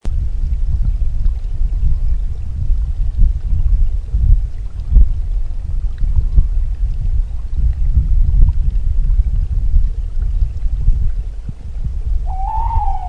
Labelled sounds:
Tawny Owl (Strix aluco)
- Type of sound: call, song
- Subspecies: willkonskii
- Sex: female, male
- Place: Anapskiy rayon, Krasnodar Krai, Russian Federation
- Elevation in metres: 50
- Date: 2012-02-03 23:00